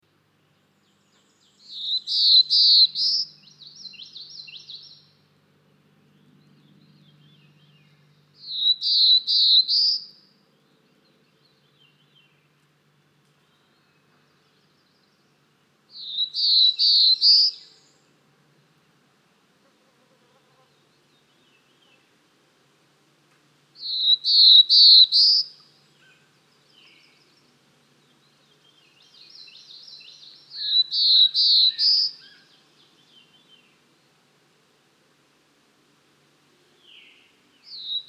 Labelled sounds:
Black-throated Blue Warbler (Setophaga caerulescens)
- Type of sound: song
- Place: Lancy Brook Wetlands Brookline / Mason, Hillsborough County, New Hampshire, United States
- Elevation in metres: 110
- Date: 2020-06-20 08:30